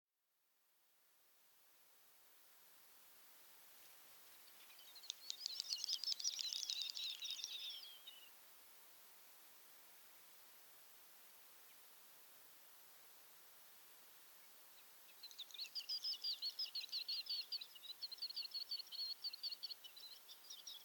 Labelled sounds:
Great Snipe (Gallinago media)
- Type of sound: song
- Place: Hol, Viken, Norway
- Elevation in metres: 1300
- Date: 2021-06-23 00:30